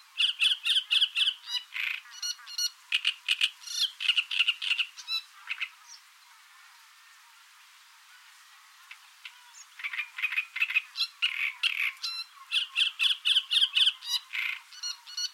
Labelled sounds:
Great Reed Warbler (Acrocephalus arundinaceus)
- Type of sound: song